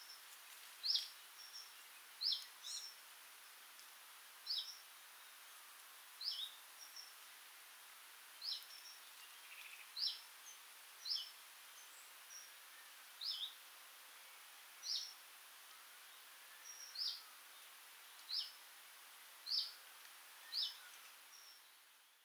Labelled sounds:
Common Chiffchaff (Phylloscopus collybita)
- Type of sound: call